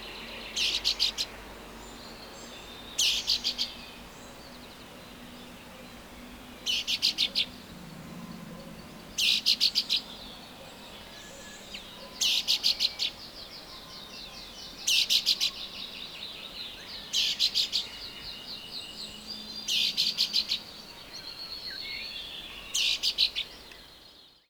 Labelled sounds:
Common Chaffinch (Fringilla coelebs)
- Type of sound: call